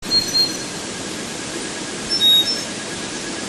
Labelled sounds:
Andean Solitaire (Myadestes ralloides)
- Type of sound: song
- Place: Suiza, Manu Road, Peru
- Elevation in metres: 2120
- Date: 2006-04-29 8:00